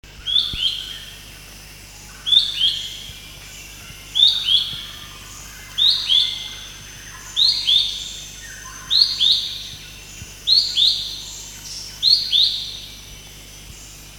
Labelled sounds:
Malaysian Hawk-Cuckoo (Hierococcyx fugax)
- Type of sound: song
- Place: Pasoh Forest Reserve, Negeri Sembilan, Malaysia
- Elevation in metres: 90
- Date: 1988-04-15 07:15